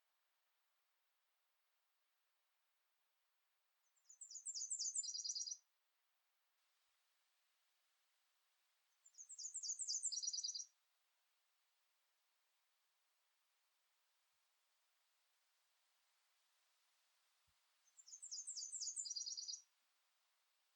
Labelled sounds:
Nashville Warbler (Leiothlypis ruficapilla)
- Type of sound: song